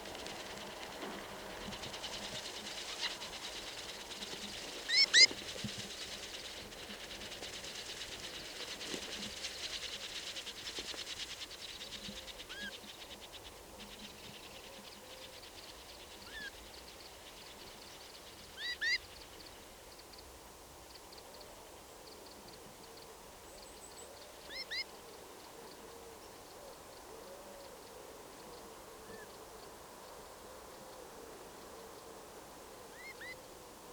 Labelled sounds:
Fieldfare (Turdus pilaris)
- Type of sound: flight call
- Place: Forêt Domaniale de Rambouillet (near Gambaiseuil), Yvelines, Île-de-France, France
- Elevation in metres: 170
- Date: 2018-01-27 09:31
- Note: 4 individus, des ouizz